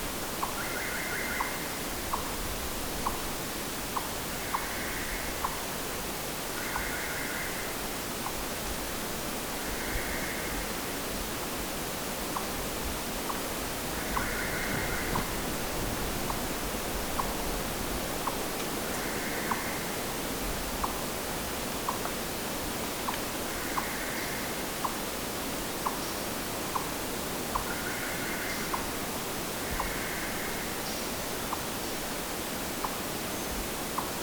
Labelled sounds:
Green Barbet (Stactolaema olivacea)
- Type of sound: call
- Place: Dibililo camp, Mafwemiro forest, Mpwapwa, Dodoma Region, Tanzania
- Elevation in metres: 1972
- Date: 2019-06-08 17:46